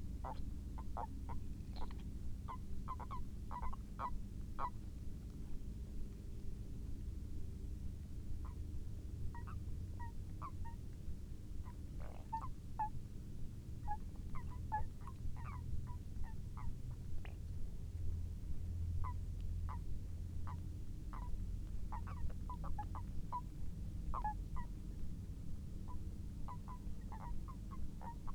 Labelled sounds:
Common Toad (Bufo bufo)
- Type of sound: advertisement call